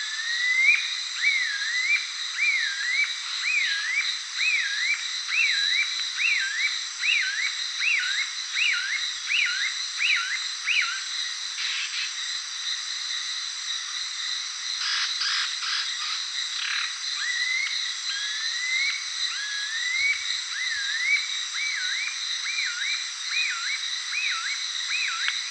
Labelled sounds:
Spotted Puffbird (Bucco tamatia)
- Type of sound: song